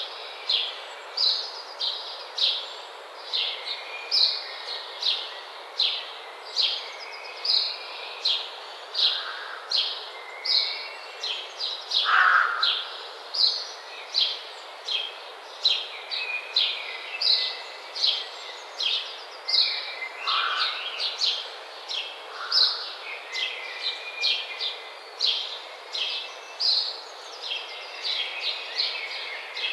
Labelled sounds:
House Sparrow (Passer domesticus)
- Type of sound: song